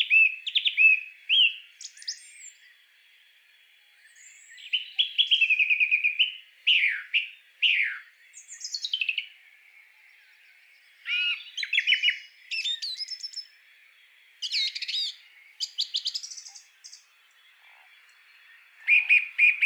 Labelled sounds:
Song Thrush (Turdus philomelos)
- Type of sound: song